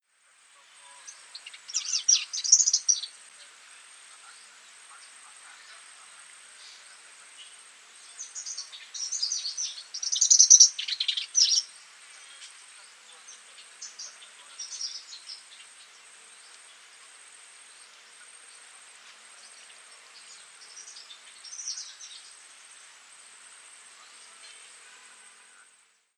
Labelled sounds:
Pallas's Grasshopper Warbler (Helopsaltes certhiola)
- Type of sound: song
- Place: Baitussalam, Kabupaten Aceh Besar, Aceh, Indonesia
- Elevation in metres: 0
- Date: 2019-10-22 17:00